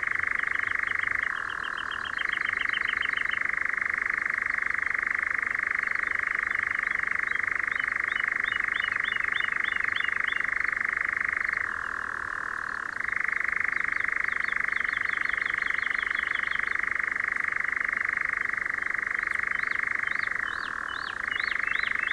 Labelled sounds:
European Nightjar (Caprimulgus europaeus)
- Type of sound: song